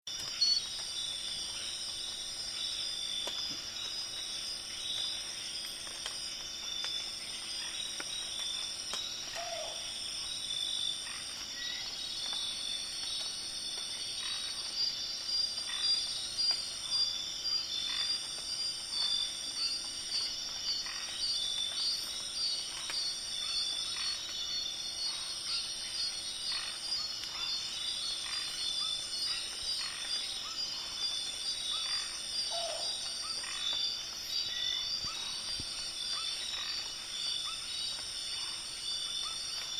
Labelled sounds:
Philippine Frogmouth (Batrachostomus septimus)
- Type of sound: song
- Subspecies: septimus
- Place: Mindanao: Bislig; PICOP, Philippines
- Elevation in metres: 100
- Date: 2010-04-20